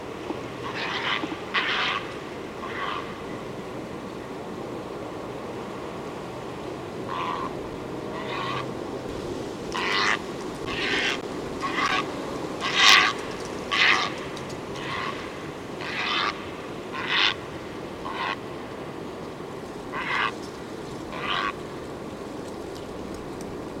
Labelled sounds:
Grey Heron (Ardea cinerea)
- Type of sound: alarm call, flight call
- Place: Jullouville, Manche, Normandie, France
- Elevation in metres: 110
- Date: 2021-12-17 14:00